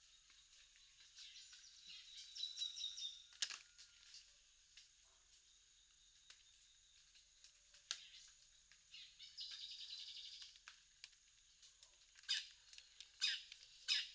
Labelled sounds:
White-throated Towhee (Melozone albicollis)
- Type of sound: song